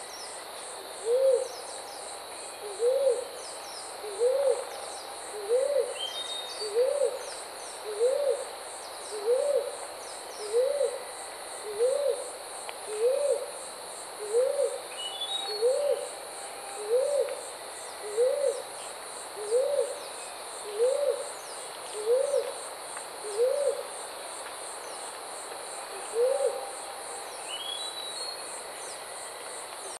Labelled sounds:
Barred Cuckoo-Dove (Macropygia unchall)
- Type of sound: song